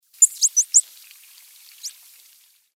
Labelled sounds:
White-winged Diuca Finch (Diuca speculifera)
- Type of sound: song
- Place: PN Lauca, XV Region, Chile
- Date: 2001-07-30